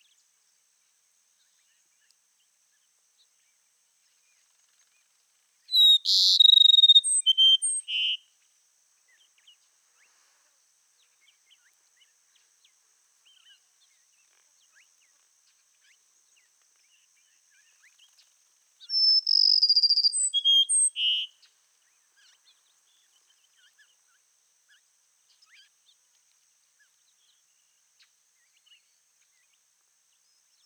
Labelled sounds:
Cassin's Sparrow (Peucaea cassinii)
- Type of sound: song